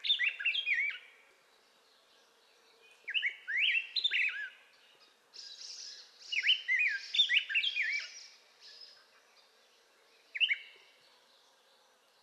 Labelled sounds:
Yellow Grosbeak (Pheucticus chrysopeplus)
- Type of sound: song